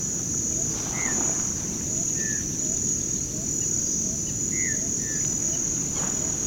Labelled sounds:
Plain-breasted Ground Dove (Columbina minuta)
- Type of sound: song
- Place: PSP3, Colombia
- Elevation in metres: 110
- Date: 2019-08-17 07:25